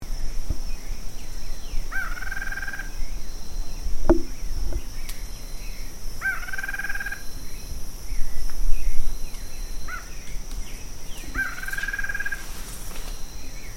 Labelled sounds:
Black-crowned Antshrike (Thamnophilus atrinucha)
- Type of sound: alarm call
- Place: Sabanalarga, Antioquia, Colombia
- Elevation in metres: 1000
- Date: 2017-06-14 17:30
- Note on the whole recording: A breeding pair displaying a series of alarm calls from exposed branches near the ground in forest edge. Female was 5 meters from the male and was most active moving rapidly along the litter and the foliage. Male only moved around the exposed branch where it was perched. Both were aware of our presence and probably these calls reflects this perturbation. Recording distance was 5 meters from the female and 10 meters from the male